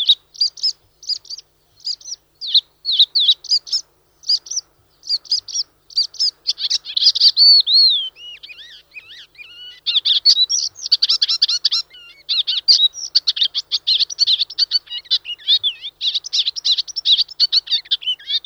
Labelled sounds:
Icterine Warbler (Hippolais icterina)
- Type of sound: song